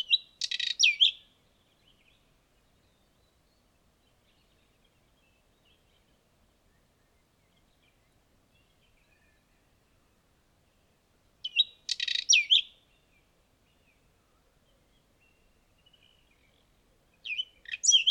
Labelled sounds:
Whinchat (Saxicola rubetra)
- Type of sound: song